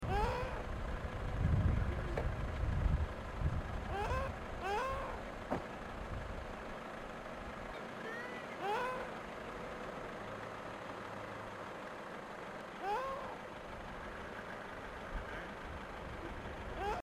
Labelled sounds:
Pacific Gull (Larus pacificus)
- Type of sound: call
- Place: Sandy Point, Victoria, Australia
- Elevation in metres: 10
- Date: 2013-06-09 16:00